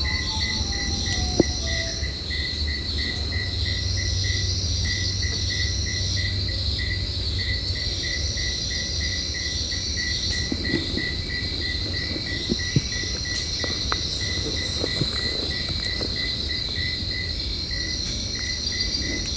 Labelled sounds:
Common Potoo (Nyctibius griseus)
- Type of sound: song